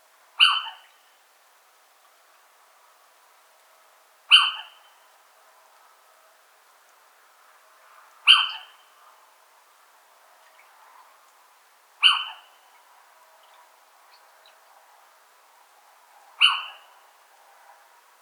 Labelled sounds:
Little Owl (Athene noctua)
- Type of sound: call